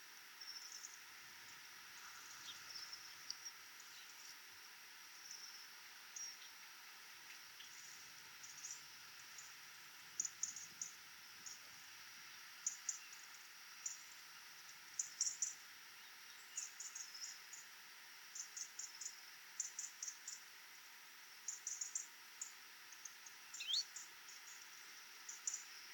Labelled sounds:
Common Rosefinch (Carpodacus erythrinus)